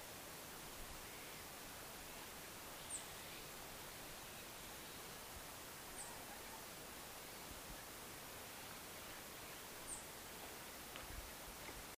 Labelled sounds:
Rock Bunting (Emberiza cia)
- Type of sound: call